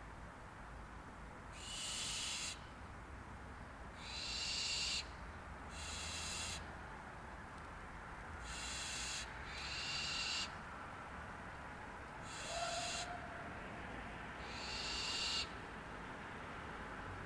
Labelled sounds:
Western Barn Owl (Tyto alba)